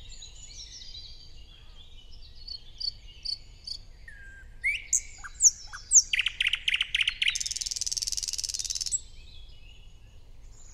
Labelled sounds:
Thrush Nightingale (Luscinia luscinia)
- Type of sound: song